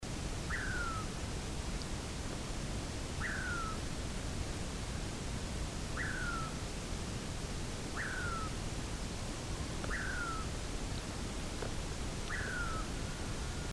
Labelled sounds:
Ocellated Poorwill (Nyctiphrynus ocellatus)
- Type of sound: song
- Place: São José da Barra, MG, Brazil
- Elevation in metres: 920